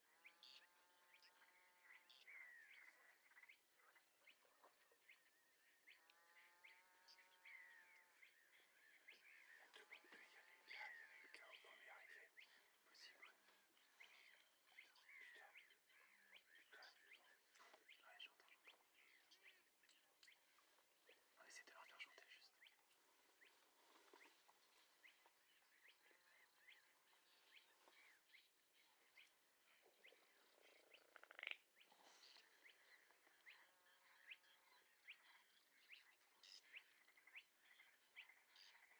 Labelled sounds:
Baillon's Crake (Zapornia pusilla)
- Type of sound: song